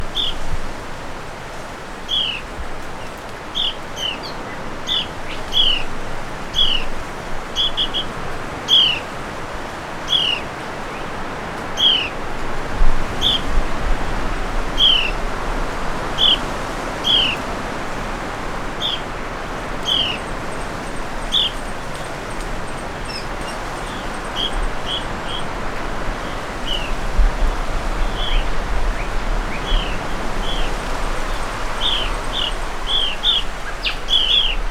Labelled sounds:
Louisiade White-eye (Zosterops griseotinctus)
- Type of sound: call
- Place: Butchart Island, Engineer Group, Milne Bay Province, Papua New Guinea
- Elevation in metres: 15
- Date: 2009-10-10 10:30